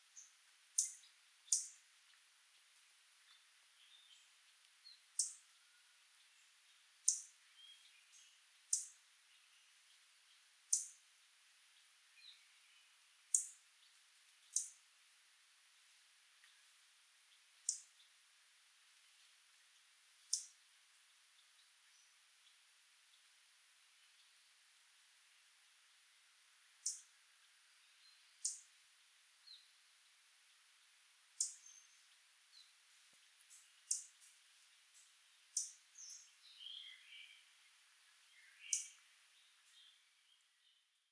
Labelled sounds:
Asian Stubtail (Urosphena squameiceps)
- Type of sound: call